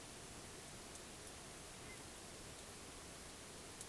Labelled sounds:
Little Bittern (Ixobrychus minutus)
- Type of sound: nocturnal flight call
- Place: EIN Alta Garrotxa - Cingles de Gitarriu, Spain
- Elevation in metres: 1000
- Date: 2020-08-16 05:45
- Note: NFCGarrotxa2020. AM5. No sound filtering or any other modifications. Habitat: Mountain pass in open mixed eurosiberian forest